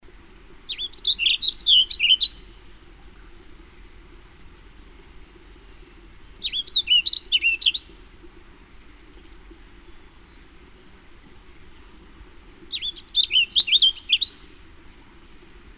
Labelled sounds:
Warbling Vireo (Vireo gilvus)
- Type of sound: song
- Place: Carman Valley, Sierra County, California, United States
- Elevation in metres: 1500
- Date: 2000-06-14 06:31
- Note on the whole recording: Single bird high (c.35m) in tree on edge of meadow